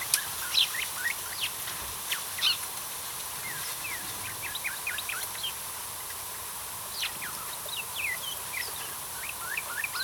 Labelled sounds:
Northern Cardinal (Cardinalis cardinalis)
- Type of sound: subsong